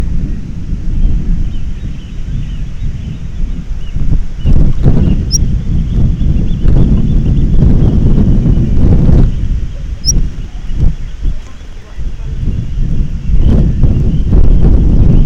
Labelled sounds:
Black Redstart (Phoenicurus ochruros)
- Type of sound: nocturnal flight call
- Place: Nationalparkzentrum Wattenmeer (near Cuxhaven), Niedersachsen, Germany
- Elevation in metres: 10
- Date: 2023-06-11 23:00